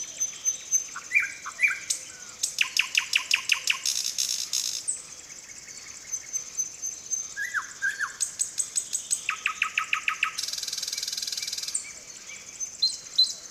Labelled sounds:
Thrush Nightingale (Luscinia luscinia)
- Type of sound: song